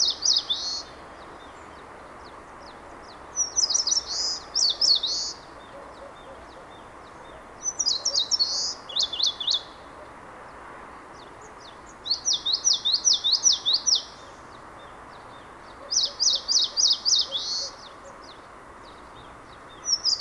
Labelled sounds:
Eastern Crowned Warbler (Phylloscopus coronatus)
- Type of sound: song